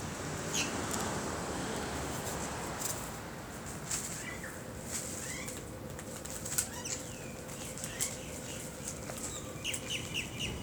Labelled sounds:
Australian White Ibis (Threskiornis molucca)
- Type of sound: call